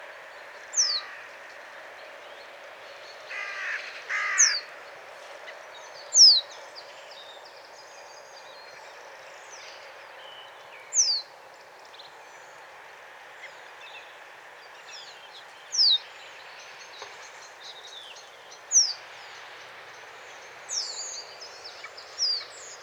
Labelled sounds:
Common Reed Bunting (Emberiza schoeniclus)
- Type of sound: call
- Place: Gif-sur-Yvette, Essonne, Île-de-France, France
- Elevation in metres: 70
- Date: 2021-01-07 08:00